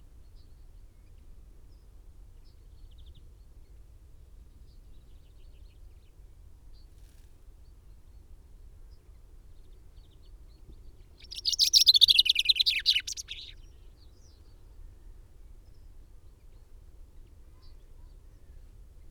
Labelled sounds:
Common Chaffinch (Fringilla coelebs)
- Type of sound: song